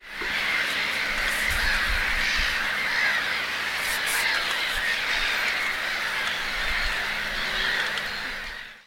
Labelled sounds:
Black-headed Gull (Chroicocephalus ridibundus)
- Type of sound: call
- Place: Hortobagy Nal Park, Hungary
- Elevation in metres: 85
- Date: 2010-10-05 16:00